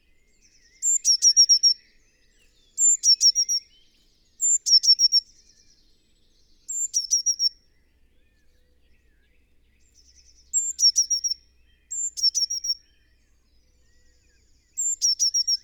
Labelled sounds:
Eurasian Blue Tit (Cyanistes caeruleus)
- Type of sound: song